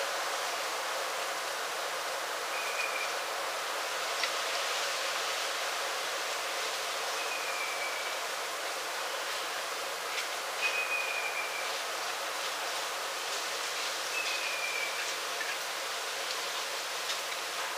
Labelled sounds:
Eurasian Whimbrel (Numenius phaeopus)
- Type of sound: nocturnal flight call
- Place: Montpellier, Hérault, Occitanie, France
- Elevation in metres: 40
- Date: 2023-04-12 02:26